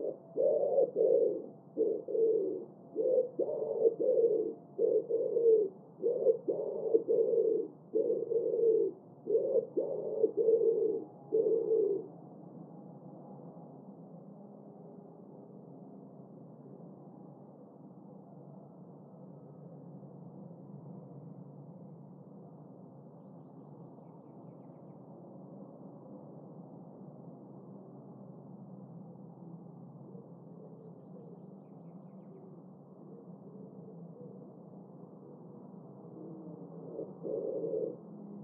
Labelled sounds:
Common Wood Pigeon (Columba palumbus)
- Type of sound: song